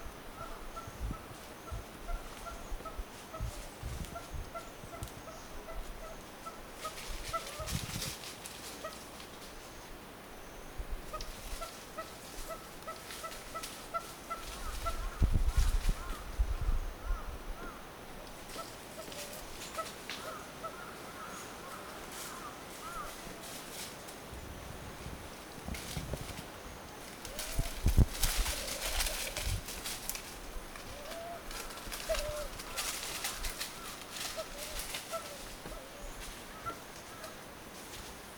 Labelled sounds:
Swinhoe's Pheasant (Lophura swinhoii)